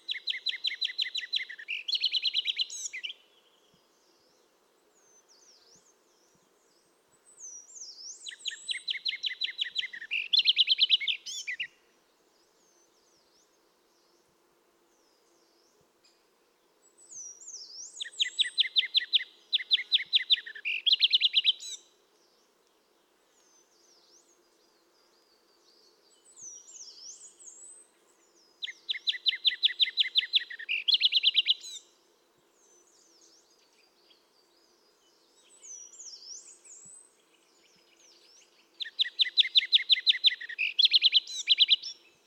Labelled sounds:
Taiga Flycatcher (Ficedula albicilla)
- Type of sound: song